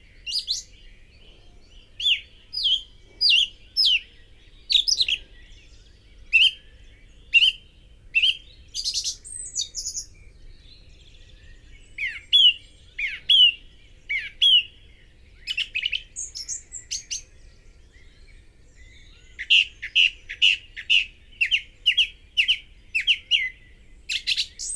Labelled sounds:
Song Thrush (Turdus philomelos)
- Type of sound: song